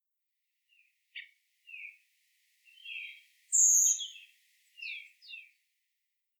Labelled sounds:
Redwing (Turdus iliacus)
- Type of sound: flight call
- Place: Essen-Werden, Ruhrgebiet, Nordrhein-Westfalen, Germany
- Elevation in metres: 90
- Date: 2015-01-18 07:31